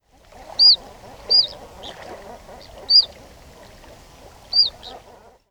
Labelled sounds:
Common Chiffchaff (Phylloscopus collybita)
- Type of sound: call
- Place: Karataş, Adana, Turkey
- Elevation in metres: 0
- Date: 2020-12-25 13:05
- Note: Same bird as XC625809. High-pass filtered (1000Hz, 12dB). r05 + me66